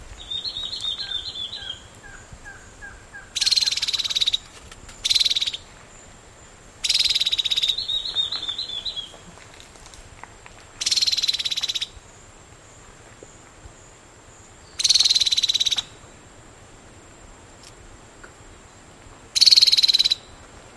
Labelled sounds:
Ferruginous-backed Antbird (Myrmoderus ferrugineus)
- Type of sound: call, song
- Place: Rio Grande forest reserve, Bolívar, Venezuela
- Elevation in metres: 160
- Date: 2012-10-30 00:00